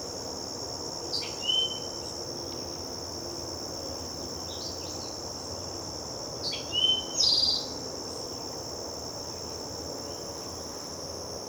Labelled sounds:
Eastern Towhee (Pipilo erythrophthalmus)
- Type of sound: call, song
- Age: adult
- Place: Marshall Township (near Wexford), Allegheny County, Pennsylvania, United States
- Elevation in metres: 320
- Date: 2011-08-05 08:00
- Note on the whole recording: Not modified. Edge of State Game Land No 203 in Wexford, but no exact location